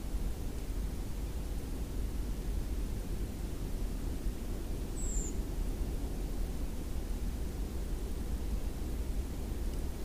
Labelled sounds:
Redwing (Turdus iliacus)
- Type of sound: nocturnal flight call
- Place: Nieuwvliet, Sluis, Zeeland, Netherlands
- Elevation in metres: 0
- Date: 2021-10-26 01:38